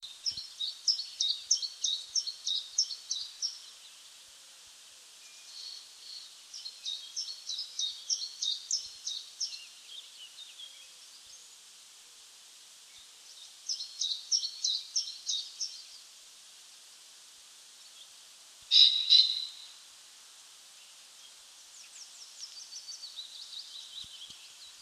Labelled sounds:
Common Chiffchaff (Phylloscopus collybita)
- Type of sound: song
- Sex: male
- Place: Lublin, Lublin County, Lublin Voivodeship, Poland
- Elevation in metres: 200
- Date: 2014-04-13 10:00